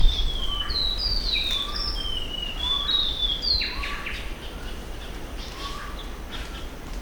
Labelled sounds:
Yellow-bellied Gerygone (Gerygone chrysogaster)
- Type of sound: song
- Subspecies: chrysogaster
- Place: Nimbokrang, Papua, Indonesia
- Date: 2010-10-28 09:41